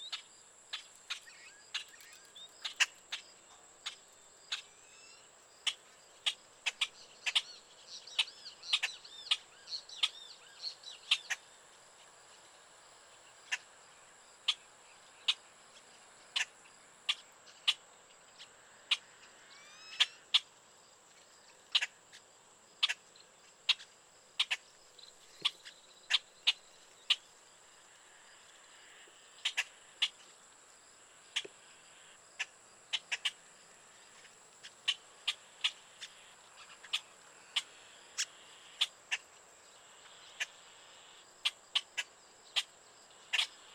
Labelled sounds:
Great-tailed Grackle (Quiscalus mexicanus)
- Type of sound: call